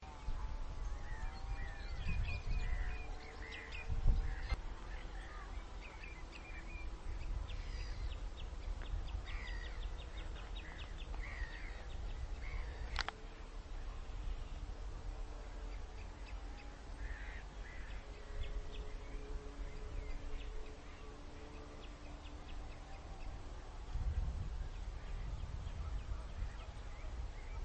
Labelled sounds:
Common Redshank (Tringa totanus)
- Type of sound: alarm call, call, flight call
- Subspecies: totanus
- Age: adult
- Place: Gmina Kęty (near Malec), Powiat oświęcimski, Małopolskie, Poland
- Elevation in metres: 260
- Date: 2021-05-11 18:05